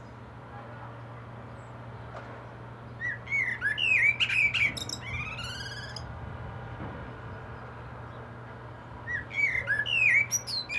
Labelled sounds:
Common Blackbird (Turdus merula)
- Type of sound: song